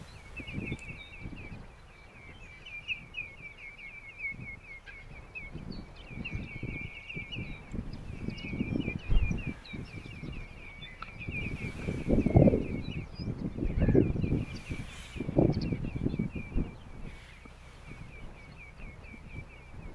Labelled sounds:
Common Greenshank (Tringa nebularia)
- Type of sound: call, flight call
- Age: adult
- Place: Arrondissement d'Abbeville (near Le Crotoy), Somme, Hauts-de-France, France
- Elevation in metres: 10
- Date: 2021-04-25 17:00
- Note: lot of greenshanks flying next to the sea